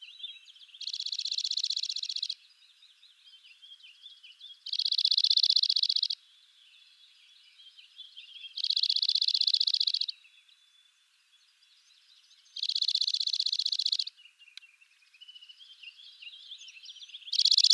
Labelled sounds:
Dark-eyed Junco (Junco hyemalis)
- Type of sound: song